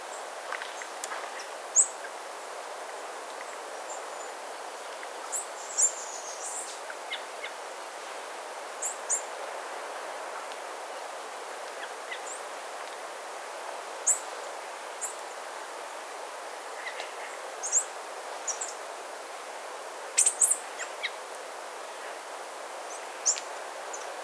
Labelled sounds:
Lacrimose Mountain Tanager (Anisognathus lacrymosus)
- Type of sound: call
- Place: Boquerón de la Línea, Límite Quindío - Tolima, Colombia
- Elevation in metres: 3500
- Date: 2020-08-08 13:00